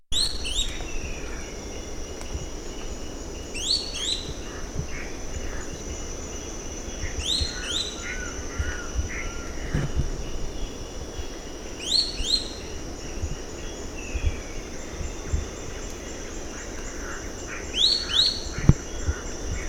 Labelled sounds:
Wedge-billed Woodcreeper (Glyphorynchus spirurus)
- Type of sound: song
- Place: Parque Nacional da Amazônia, Brazil
- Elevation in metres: 90
- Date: 2016-11-20 06:30